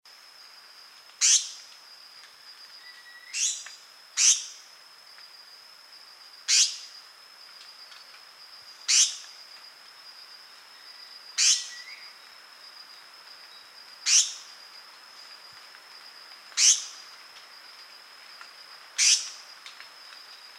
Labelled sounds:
Black-cheeked Gnateater (Conopophaga melanops)
- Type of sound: call
- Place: Estação Ecológica de Murici, Murici, Alagoas, Brazil
- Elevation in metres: 580
- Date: 2007-12-07 5:45
- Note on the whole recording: DCB 597-9